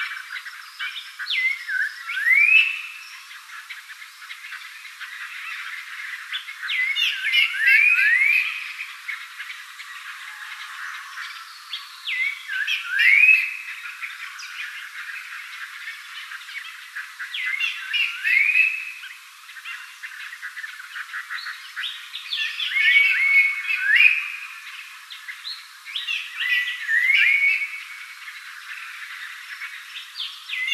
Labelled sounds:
Tanzanian Illadopsis (Illadopsis distans)
- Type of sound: song